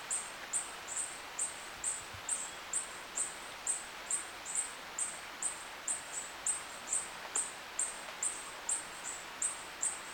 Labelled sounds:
Tawny-bellied Hermit (Phaethornis syrmatophorus)